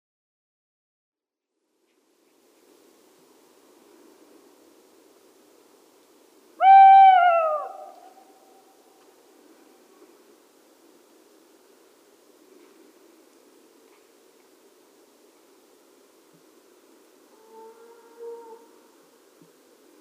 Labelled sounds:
Tawny Owl (Strix aluco)
- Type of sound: call
- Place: Goirle, Goirle, Noord-Brabant, Netherlands
- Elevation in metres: 30
- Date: 2019-02-16 21:00